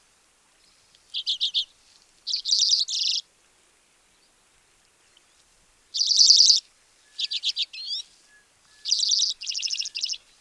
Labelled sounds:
Arctic Redpoll (Acanthis hornemanni)
- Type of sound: song